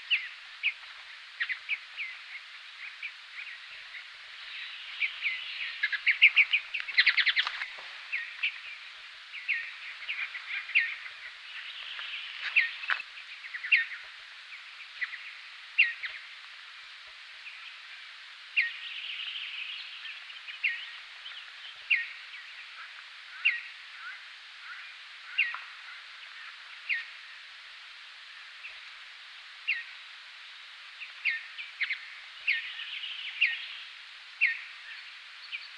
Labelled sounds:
Western Bluebird (Sialia mexicana)
- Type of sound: song